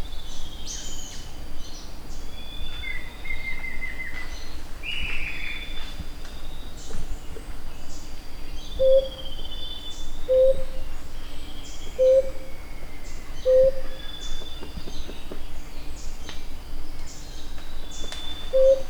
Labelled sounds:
Blue Ground Dove (Claravis pretiosa)
- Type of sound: song